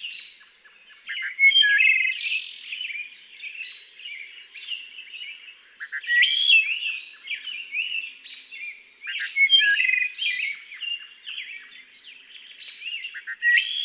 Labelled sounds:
Wood Thrush (Hylocichla mustelina)
- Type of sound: dawn song